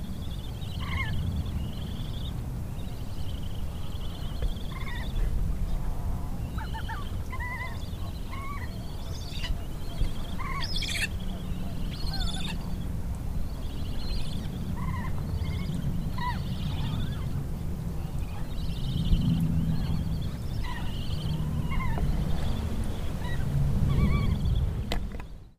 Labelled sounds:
Crab-plover (Dromas ardeola)